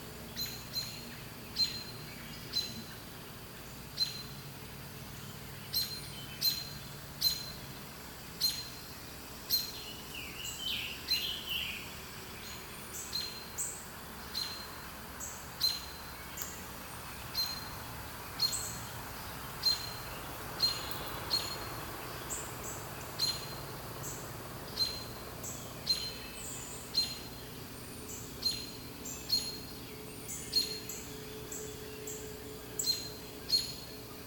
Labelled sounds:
American Robin (Turdus migratorius)
- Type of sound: song
- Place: Hendrix Habitat - Fairview, Williamson County, Tennessee, United States
- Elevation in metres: 260
- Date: 2020-05-25 07:00
- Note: Autorecorded on AudioMoth recorder